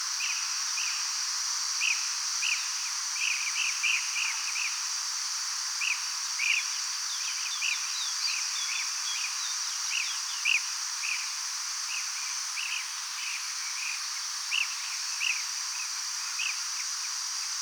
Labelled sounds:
Blue-cheeked Bee-eater (Merops persicus)
- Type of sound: call
- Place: Pemba North, Ngezi Forest edge, Tanzania
- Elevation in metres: 35
- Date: 2021-01-17 10:02